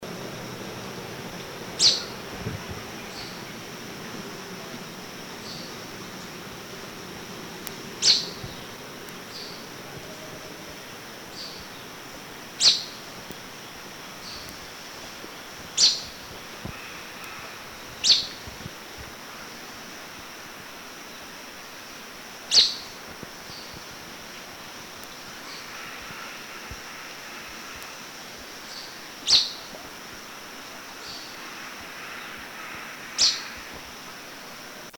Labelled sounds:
Black-faced Antbird (Myrmoborus myotherinus)
- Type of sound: call
- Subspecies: elegans
- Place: Orellana: 'Maxus' road km 37 (27 km SSE Pompeya), Ecuador
- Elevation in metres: 250
- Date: 1994-07-10